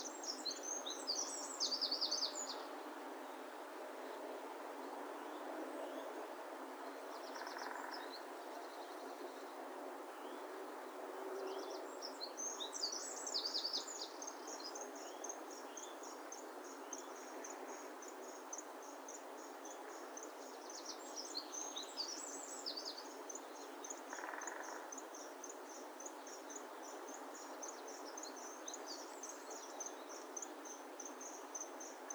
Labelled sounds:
Common Kingfisher (Alcedo atthis)